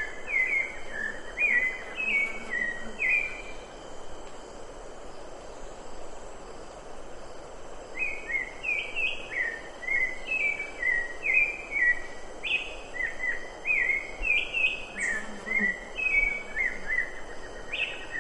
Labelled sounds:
Cocoa Thrush (Turdus fumigatus)
- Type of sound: song